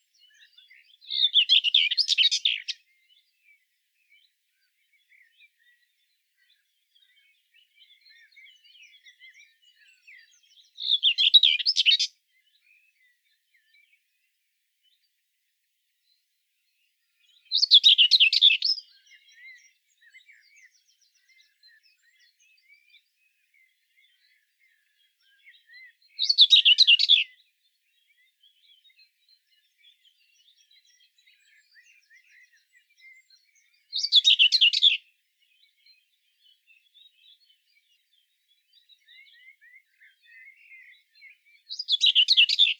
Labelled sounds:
Common Whitethroat (Curruca communis)
- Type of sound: song